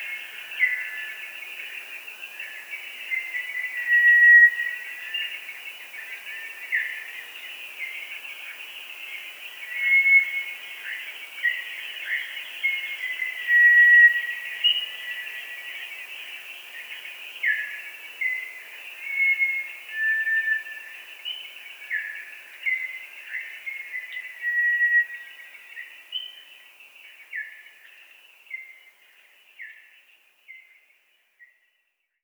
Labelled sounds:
Brown Illadopsis (Illadopsis fulvescens)
- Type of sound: song